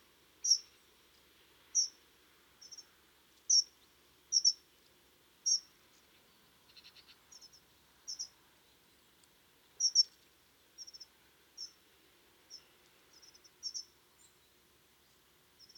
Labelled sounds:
Dunnock (Prunella modularis)
- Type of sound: call